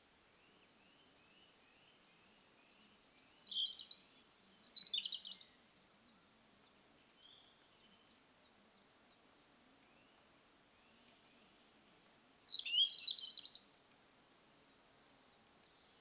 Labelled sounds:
European Robin (Erithacus rubecula)
- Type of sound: song
- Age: adult
- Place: Gmina Bojanowo (near Sowiny), Powiat rawicki, Wielkopolskie, Poland
- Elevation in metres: 100
- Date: 2023-04-10 13:25
- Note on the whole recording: Coniferous forest. Bird singing from a low tree. No edit